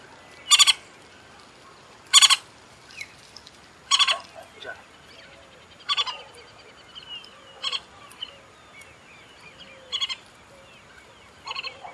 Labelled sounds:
Crimson-crested Woodpecker (Campephilus melanoleucos)
- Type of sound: song
- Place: Setor Samambaia, mata seca, perto da UFG-Agronomia, Goiânia-Goiás, Brazil
- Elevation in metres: 750
- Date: 2019-09-21 6:01